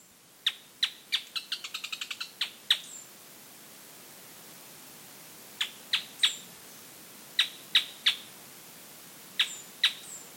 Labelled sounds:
Canebrake Groundcreeper (Clibanornis dendrocolaptoides)
- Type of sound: call, song
- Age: adult
- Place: Santa Maria do Oeste, Paraná, Brazil
- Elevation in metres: 1000
- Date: 2022-04-24 09:00